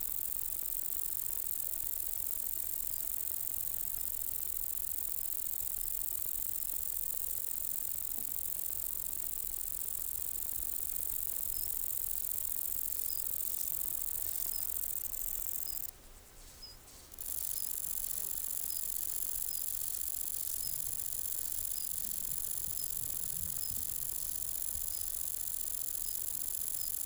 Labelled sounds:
Long-winged Conehead (Conocephalus fuscus)
- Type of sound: calling song
- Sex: male
- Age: adult
- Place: Bretagne, Crozon, S. Tromel, France
- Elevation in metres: 60
- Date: 1992-07-26 12:00
- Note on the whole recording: Individual: , , social: m